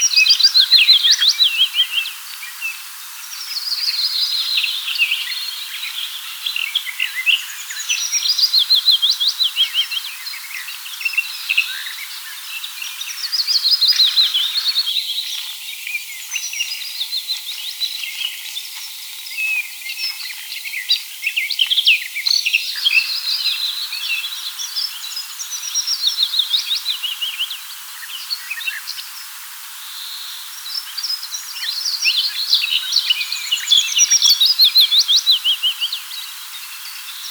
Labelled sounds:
Garden Warbler (Sylvia borin)
- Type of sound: song